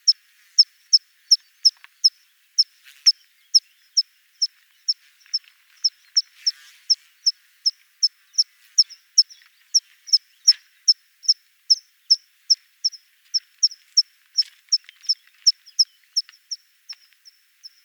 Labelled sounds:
Water Pipit (Anthus spinoletta)
- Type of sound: alarm call